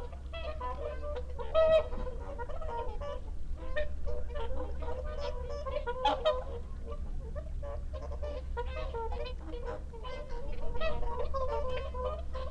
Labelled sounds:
Whooper Swan (Cygnus cygnus)